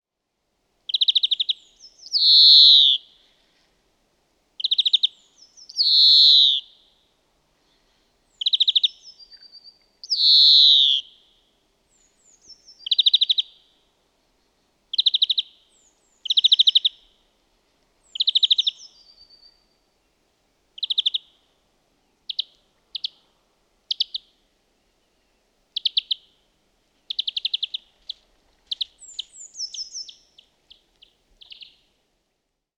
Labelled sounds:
European Greenfinch (Chloris chloris)
- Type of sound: call, song
- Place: Bådahällan, Umeå Municipality, Västerbotten County, Sweden
- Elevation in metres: 0
- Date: 2023-04-05 11:00